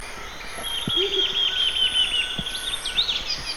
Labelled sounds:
Duida Woodcreeper (Lepidocolaptes duidae)
- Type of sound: song
- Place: Lower Rio Caura area, Bolivar, Venezuela
- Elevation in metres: 50
- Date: 1997-03-24 07:30
- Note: ID certainty 90%. (Archiv. tape 56 side B track 28 seq. A)